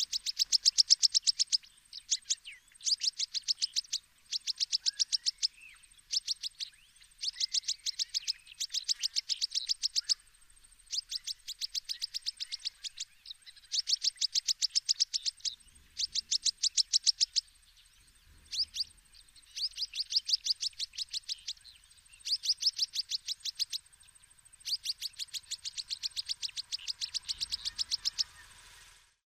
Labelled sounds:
Stout Cisticola (Cisticola robustus)
- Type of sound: song